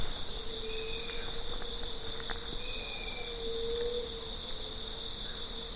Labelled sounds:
White-bellied Pygmy Tyrant (Myiornis albiventris)
- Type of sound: song
- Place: Quebrada Upaquihua, San Martin dept., Peru
- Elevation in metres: 420
- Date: 2013-06-17 13:30